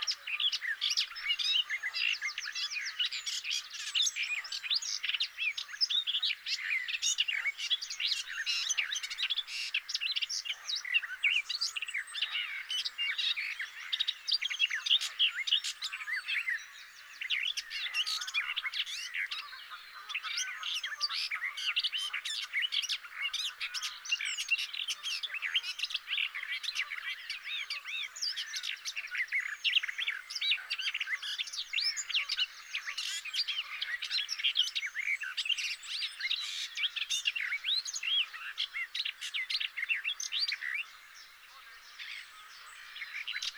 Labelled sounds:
Garden Warbler (Sylvia borin)
- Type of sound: song